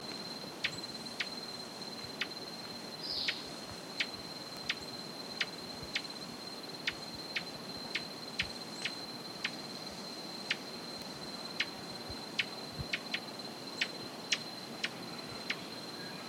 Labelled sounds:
Red-shouldered Tanager (Tachyphonus phoenicius)
- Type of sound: call
- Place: Upper escalera, Bolivar 1000 -, Venezuela
- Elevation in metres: 1400
- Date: 2002-07-27 06:00